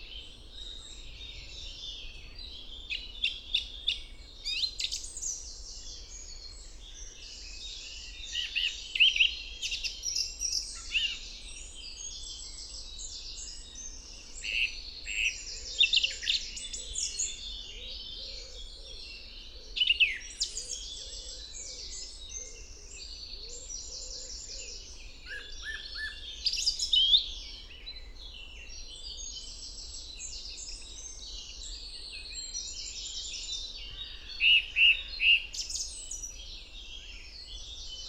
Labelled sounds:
Song Thrush (Turdus philomelos)